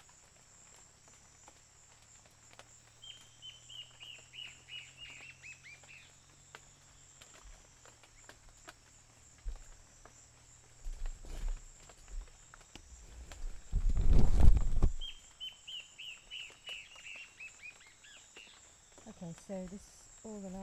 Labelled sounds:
Peruvian Warbling Antbird (Hypocnemis peruviana)
- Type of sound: song